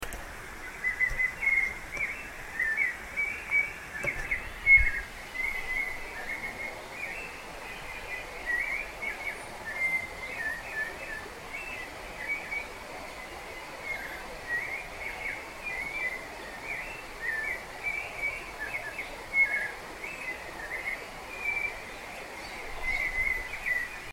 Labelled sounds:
White-throated Thrush (Turdus assimilis)
- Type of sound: song
- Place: Jalisco, Mexico
- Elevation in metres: 2200
- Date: 2012-03-17 09:30
- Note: Selva mediana, reduccion de ruido -56 db, aumento de volumen 3 db